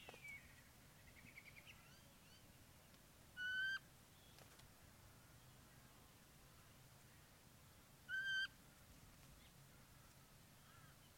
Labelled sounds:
Singing Honeyeater (Gavicalis virescens)
- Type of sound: call